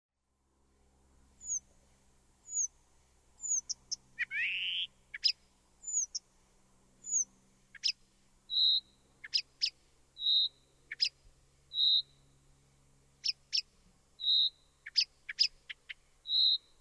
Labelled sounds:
Blyth's Reed Warbler (Acrocephalus dumetorum)
- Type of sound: song
- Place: Sēja, Latvia
- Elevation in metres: 30
- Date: 2008-06-14 02:30
- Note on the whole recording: The first half of a song (file was cut in two to reduce size below limit)